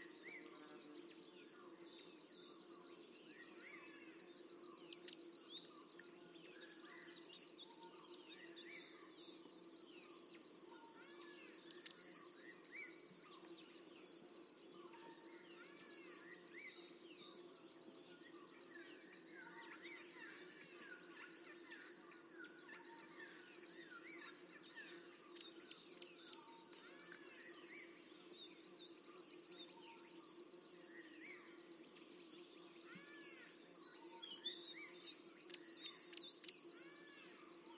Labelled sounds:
Black-fronted Flowerpecker (Dicaeum igniferum)
- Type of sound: song